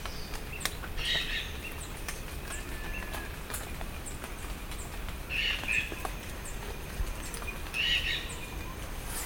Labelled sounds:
Timneh Parrot (Psittacus timneh)
- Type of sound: call
- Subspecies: timneh
- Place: Tiwai Island Wildlife Sanctuary, Sierra Leone
- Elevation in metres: 130
- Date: 2022-12-05 10:30
- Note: Bird not seen by me but birds seen in vicinity